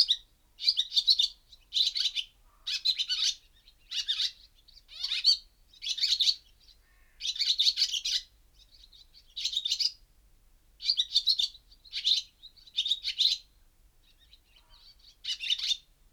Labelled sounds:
Barn Swallow (Hirundo rustica)
- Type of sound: song